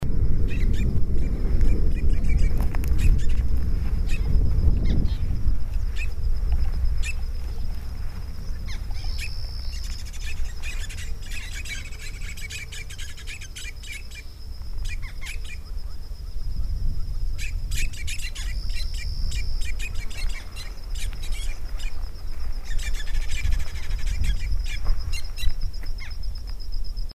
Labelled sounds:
Red-billed Buffalo Weaver (Bubalornis niger)
- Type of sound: song
- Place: Road Negele-Mega, Ethiopia
- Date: 2009-10-22